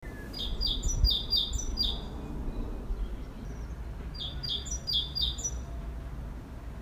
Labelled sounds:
Great Tit (Parus major)
- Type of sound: call, song
- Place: London Borough of Hackney (near London), Greater London, England, United Kingdom
- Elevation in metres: 30
- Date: 2017-05-23 20:30